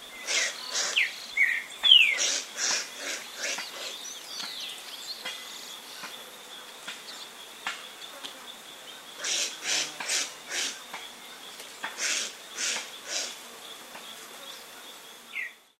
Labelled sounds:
Black Vulture (Coragyps atratus)
- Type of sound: non-vocal